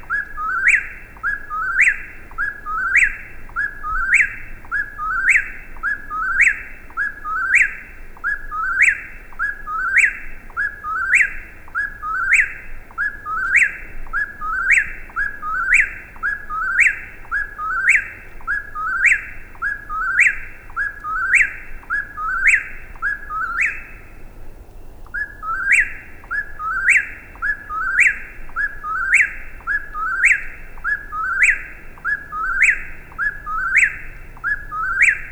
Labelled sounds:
Eastern Whip-poor-will (Antrostomus vociferus)
- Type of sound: song